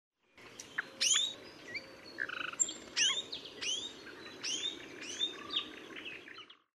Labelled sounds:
Dark-backed Weaver (Ploceus bicolor)
- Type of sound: call
- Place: St Lucia area, Kwazulu-Natal, South Africa
- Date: 2014-11-02 08:00